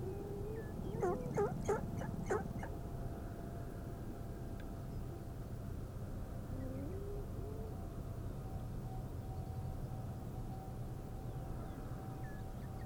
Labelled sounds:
Sharp-tailed Grouse (Tympanuchus phasianellus)